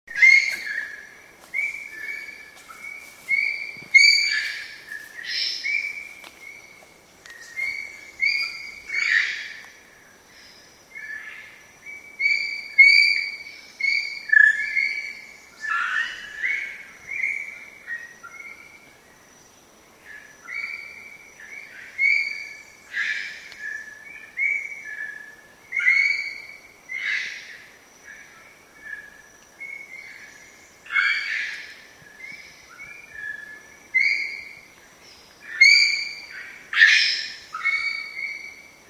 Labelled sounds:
Three-wattled Bellbird (Procnias tricarunculatus)
- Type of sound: call, song
- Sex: female, male
- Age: juvenile
- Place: Sierra de Agalta, Sector El Ocotal, Departamento de Olancho, Honduras
- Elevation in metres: 1400
- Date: 2018-09-15 11:00